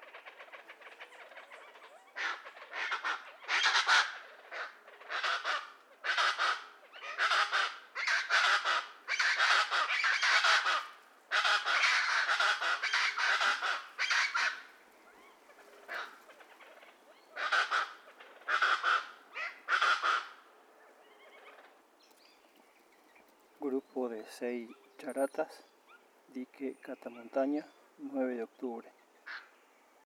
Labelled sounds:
Chaco Chachalaca (Ortalis canicollis)